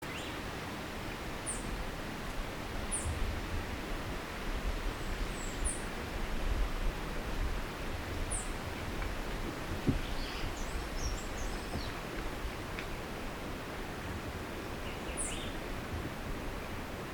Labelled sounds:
Black-crowned Tanager (Phaenicophilus palmarum)
- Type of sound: call
- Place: Puerto Plata, Dominican Republic
- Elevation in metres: 60
- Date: 2015-01-24 12:30